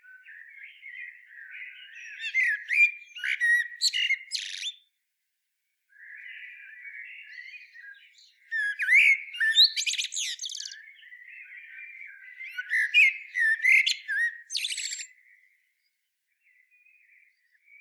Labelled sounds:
Common Blackbird (Turdus merula)
- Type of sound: song